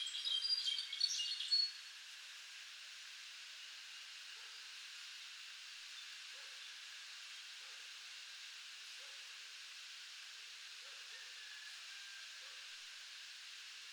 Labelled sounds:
Brown-backed Solitaire (Myadestes occidentalis)
- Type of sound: song